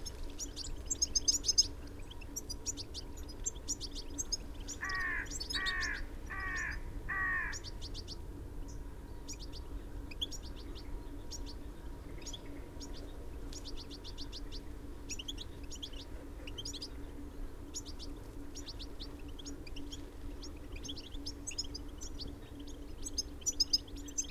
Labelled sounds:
European Goldfinch (Carduelis carduelis)